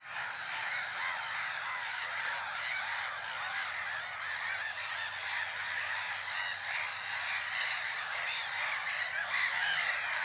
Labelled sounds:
Black-headed Gull (Chroicocephalus ridibundus)
- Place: Park Marquenterre (near Saint-Quentin-en-Tourmont), Somme, Hauts-de-France, France
- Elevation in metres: 10
- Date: 2022-03-27 15:00